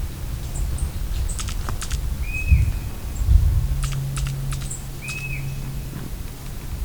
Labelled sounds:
Tyrian Metaltail (Metallura tyrianthina)
- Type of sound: call
- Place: Puerta de rayo, Ventorrillo, vereda El páramo, Subachoque, Cundinamarca, Colombia
- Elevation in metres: 3100
- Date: 2019-12-09 14:37